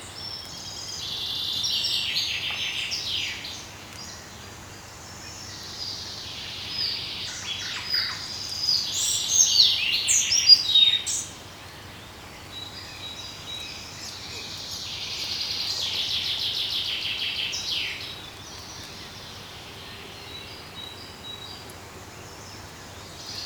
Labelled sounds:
Collared Flycatcher (Ficedula albicollis)
- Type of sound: song